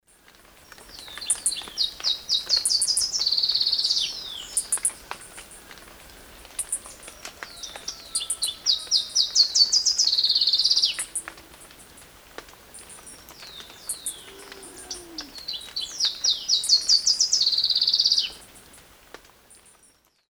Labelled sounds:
Black-crested Warbler (Myiothlypis nigrocristata)
- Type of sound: song
- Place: Pichincha: Tandayapa ridge 3 km SSW Tandayapa, Ecuador
- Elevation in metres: 2250